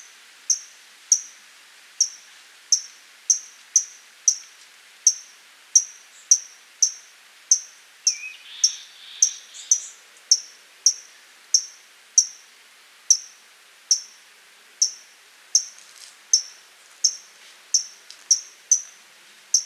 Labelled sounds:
Flavescent Warbler (Myiothlypis flaveola)
- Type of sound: call